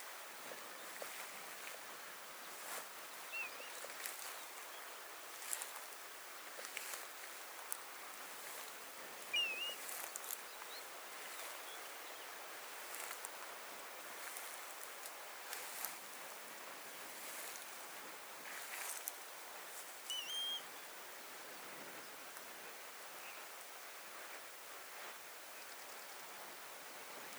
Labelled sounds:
Bristle-thighed Curlew (Numenius tahitiensis)